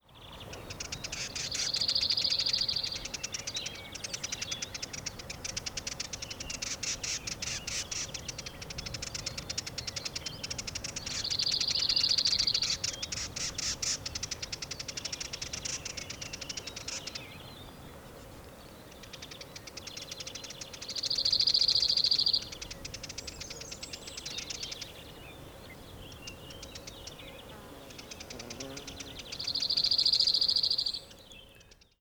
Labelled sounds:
Sardinian Warbler (Curruca melanocephala)
- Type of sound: alarm call
- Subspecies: melanocephala
- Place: Cagnac-les-Mines, Tarn, Occitanie, France
- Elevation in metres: 320
- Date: 2017-03-28 10:40